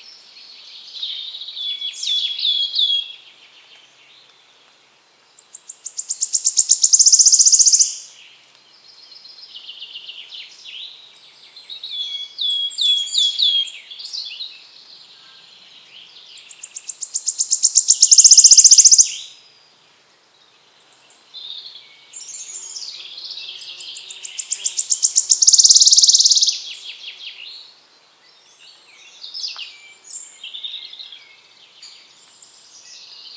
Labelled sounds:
Wood Warbler (Phylloscopus sibilatrix)